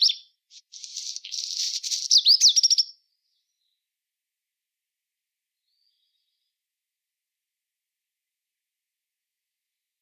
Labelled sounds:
Black Redstart (Phoenicurus ochruros)
- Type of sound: song